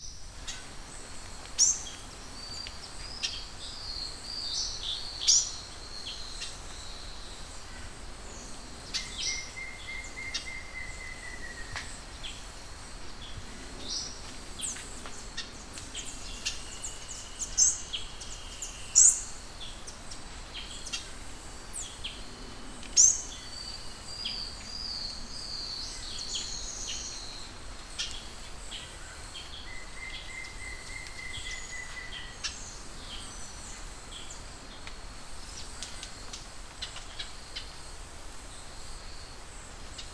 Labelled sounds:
Flame-crested Tanager (Loriotus cristatus)
- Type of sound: call
- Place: Ubatuba - Folha Seca road, Sao Paulo, Brazil
- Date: 2004-07-23 09:45
- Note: ID certainty 100%. (Archiv. tape 323 side A track 27 seq. A)